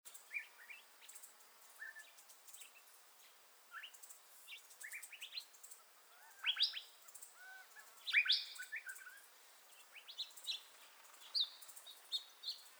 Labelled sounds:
Curve-billed Thrasher (Toxostoma curvirostre)
- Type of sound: call, song, variety in interaction
- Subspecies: palmeri
- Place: Alamo Canyon, Organ Pipe Cactus N.M., Arizona, United States
- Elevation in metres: 700
- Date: 2012-08-20 09:44